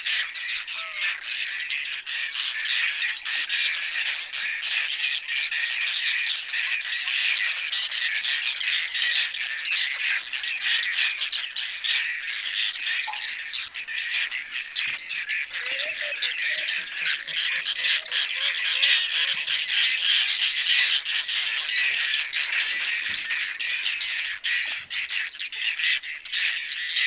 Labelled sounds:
Whiskered Tern (Chlidonias hybrida)
- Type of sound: call
- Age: adult
- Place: Montsià (near Riumar), Tarragona, Catalunya, Spain
- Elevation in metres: 0
- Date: 2021-05-28 19:00